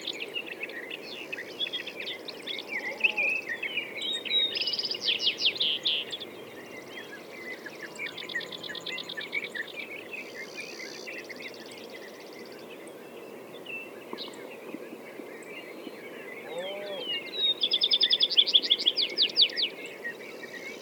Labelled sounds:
Vesper Sparrow (Pooecetes gramineus)
- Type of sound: song